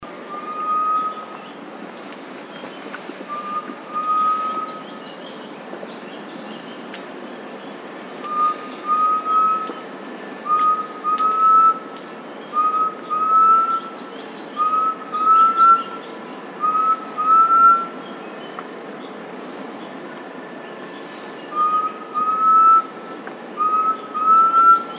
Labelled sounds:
White-necklaced Partridge (Arborophila gingica)
- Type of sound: song
- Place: Fuzhou Forest Park, Fuzhou, Fujian Province, China
- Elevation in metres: 70
- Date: 2014-05-10 08:41